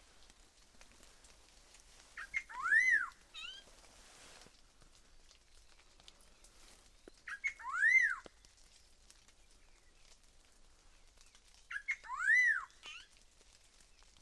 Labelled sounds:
Great Parrotbill (Conostoma aemodium)
- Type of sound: song